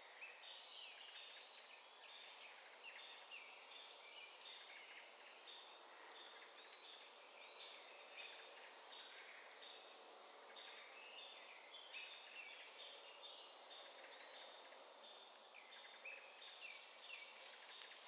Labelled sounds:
Asian Stubtail (Urosphena squameiceps)